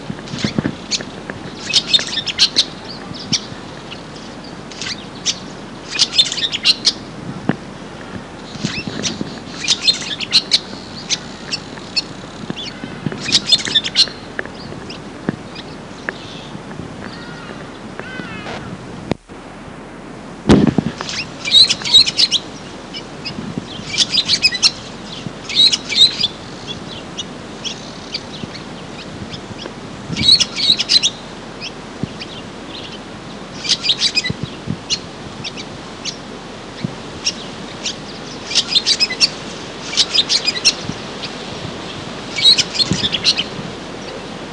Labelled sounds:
Gurney's Sugarbird (Promerops gurneyi)